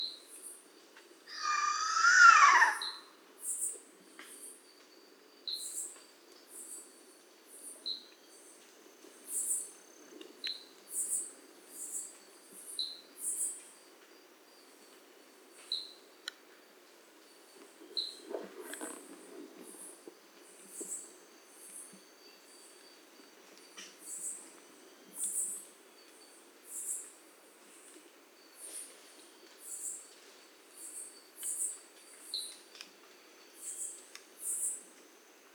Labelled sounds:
Brown Wood Owl (Strix leptogrammica)
- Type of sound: call
- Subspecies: caligata
- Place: Ming Feng boardwalk trail at Jianfengling, Hainan Sheng, China
- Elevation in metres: 950
- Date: 2012-02-25 05:00